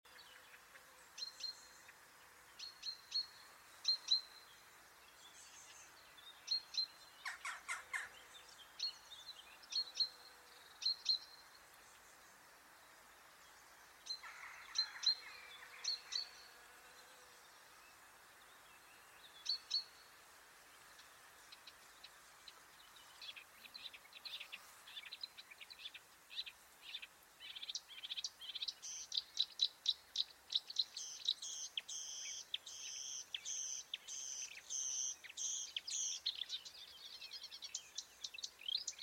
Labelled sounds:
Marsh Warbler (Acrocephalus palustris)
- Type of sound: imitation, song, mimicry/imitation
- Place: Genneper Parken, Eindhoven, Noord-Brabant, Netherlands
- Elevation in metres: 20
- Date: 2020-06-16 09:09